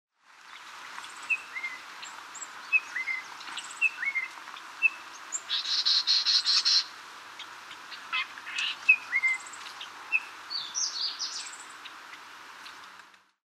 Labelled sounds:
White-backed Black Tit (Melaniparus leuconotus)